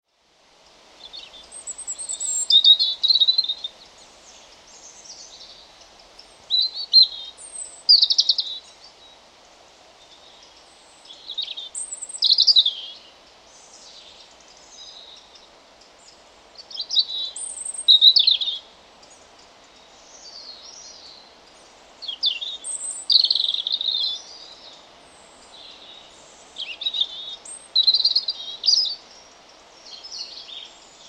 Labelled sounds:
European Robin (Erithacus rubecula)
- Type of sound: song
- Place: Sisalde, Ames, A Coruña, Galicia, Spain
- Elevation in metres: 30
- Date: 2022-09-24 12:00
- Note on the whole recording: More Robins singing and calling in the background